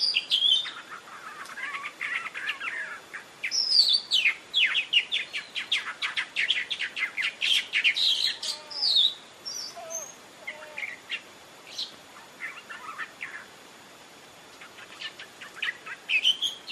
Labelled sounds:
Long-tailed Mockingbird (Mimus longicaudatus)